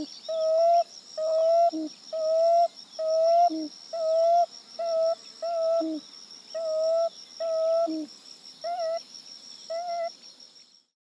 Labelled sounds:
Red-chested Flufftail (Sarothrura rufa)
- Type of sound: call